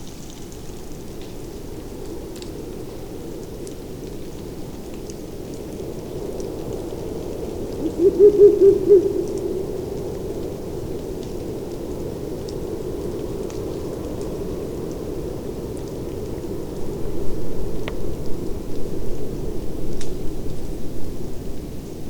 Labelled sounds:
Ural Owl (Strix uralensis)
- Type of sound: alarm call